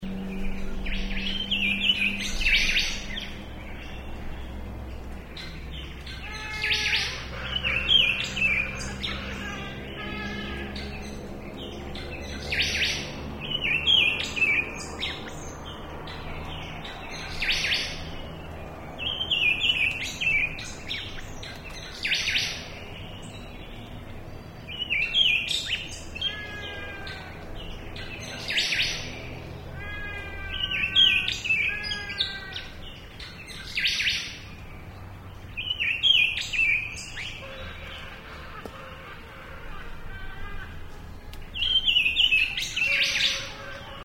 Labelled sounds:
Common Square-tailed Drongo (Dicrurus ludwigii)
- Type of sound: call
- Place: Dlinza Forest, Eshowe, South Africa
- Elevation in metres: 450
- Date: 2009-05-11 06:10
- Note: Loud traffic in back